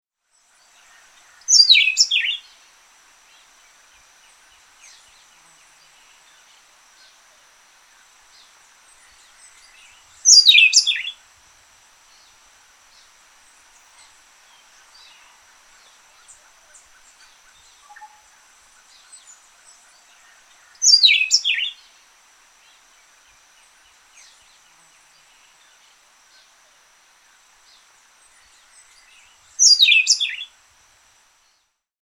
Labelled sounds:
Buff-throated Saltator (Saltator maximus)
- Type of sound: song
- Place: RNA El Paujil, Santander, Colombia
- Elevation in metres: 310
- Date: 2011-02-03 08:00